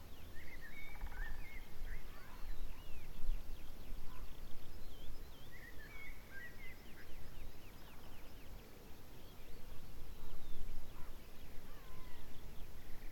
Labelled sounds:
Eurasian Skylark (Alauda arvensis)
- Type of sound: song